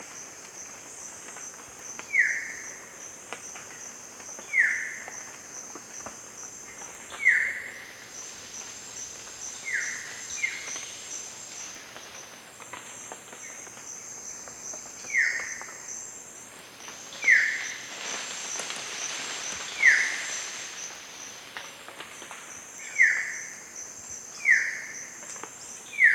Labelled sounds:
Cayenne Jay (Cyanocorax cayanus)
- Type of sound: call
- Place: Km 67 area, Bolivar, Venezuela
- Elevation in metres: 100
- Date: 2002-08-03 07:00
- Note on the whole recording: ID certainty 100%. (Archiv. tape 159 side A track 6 seq. A)